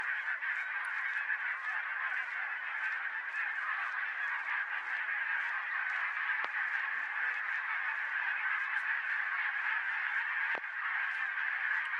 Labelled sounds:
Barnacle Goose (Branta leucopsis)
- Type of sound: flight call
- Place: Sainte-Marie-du-Mont, Manche, Normandie, France
- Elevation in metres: 0
- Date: 2017-11-06 16:30